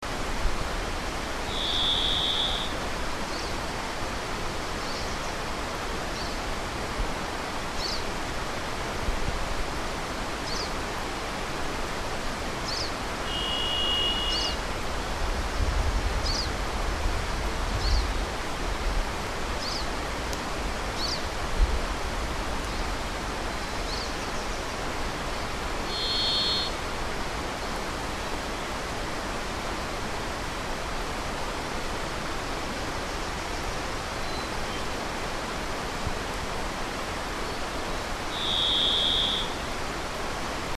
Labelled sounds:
Varied Thrush (Ixoreus naevius)
- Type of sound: song
- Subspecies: meruloides
- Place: Icy Bay, Prince William Sound, Alaska, United States
- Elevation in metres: 6
- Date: 2010-06-16
- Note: Stream noise in background, Varied Thrush sings four times